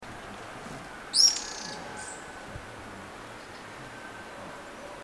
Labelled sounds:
Juan Fernandez Firecrown (Sephanoides fernandensis)
- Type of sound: call
- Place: Juan Fernández, Valparaiso, Región de Valparaíso, Chile
- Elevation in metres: 460
- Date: 2016-11-20 10:30